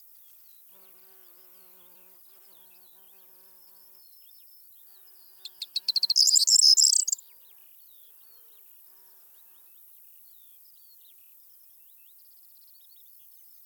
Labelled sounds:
Corn Bunting (Emberiza calandra)
- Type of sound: song